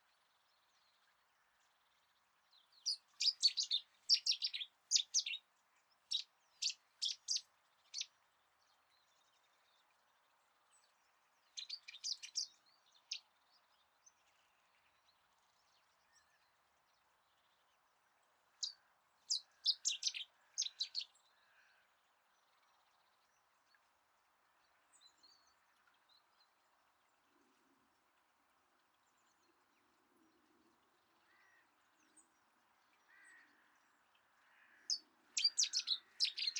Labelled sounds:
Cetti's Warbler (Cettia cetti)